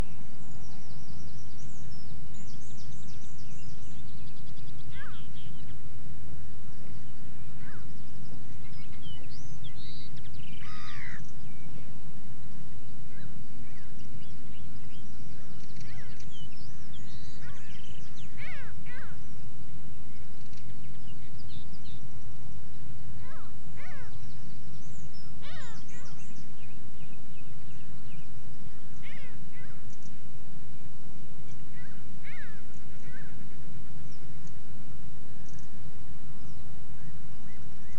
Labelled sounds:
Mediterranean Gull (Ichthyaetus melanocephalus)
- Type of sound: flight call
- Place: Tacumshane, Wexford, County Wexford, Ireland
- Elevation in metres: 0
- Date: 2022-02-25 07:30